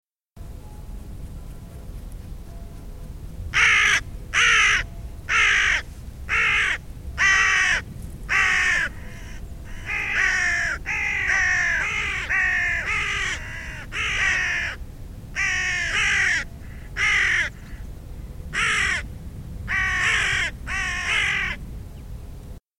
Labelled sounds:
Carrion Crow (Corvus corone)
- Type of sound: call
- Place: Dußlingen, Baden-Württemberg, Germany
- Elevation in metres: 410
- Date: 2011-11-03 13:30
- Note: three birds flying over me and starting to circle and make noise when discovering me